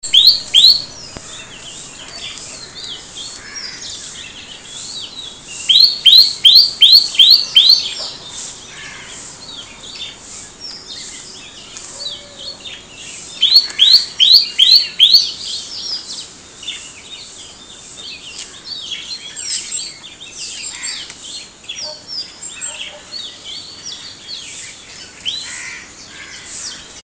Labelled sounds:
Common Tailorbird (Orthotomus sutorius)
- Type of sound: call, song
- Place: Aximaddi- Cacora, Curchorem- South Goa, Goa, India
- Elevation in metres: 10
- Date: 2016-02-14 07:30